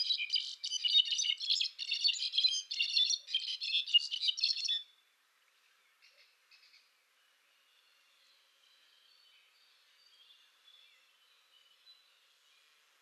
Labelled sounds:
Brown-backed Solitaire (Myadestes occidentalis)
- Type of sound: song